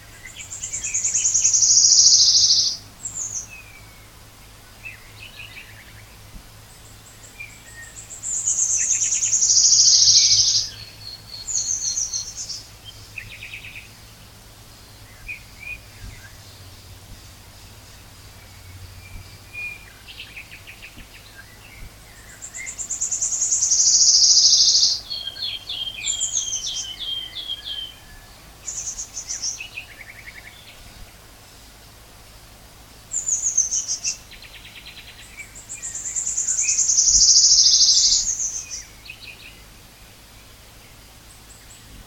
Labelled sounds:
Wood Warbler (Phylloscopus sibilatrix)
- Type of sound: song